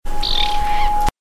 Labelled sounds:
House Wren (Troglodytes aedon)
- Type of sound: call
- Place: Rocky Point Bird Observatory, Metchosin, Vancouver Island, BC, Canada
- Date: 2012-09-03 10:15